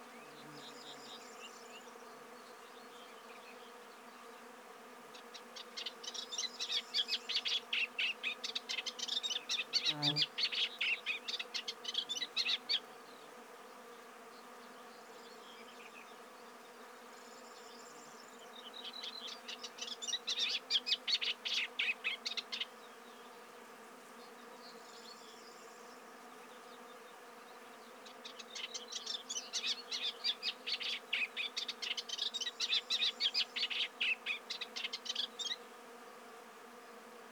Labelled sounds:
Eastern Olivaceous Warbler (Iduna pallida)
- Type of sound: song